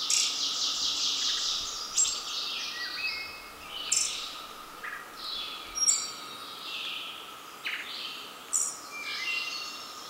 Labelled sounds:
Wood Thrush (Hylocichla mustelina)
- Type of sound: song